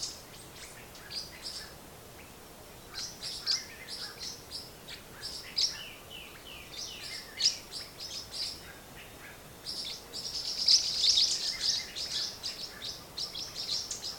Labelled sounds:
Spectacled Parrotlet (Forpus conspicillatus)